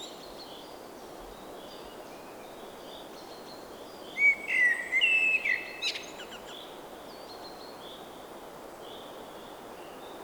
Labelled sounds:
Common Blackbird (Turdus merula)
- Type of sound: song